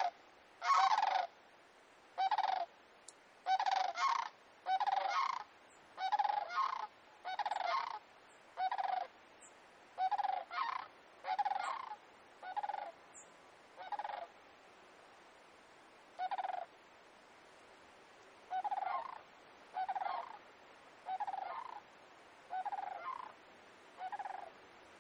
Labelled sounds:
Sandhill Crane (Antigone canadensis)
- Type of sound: call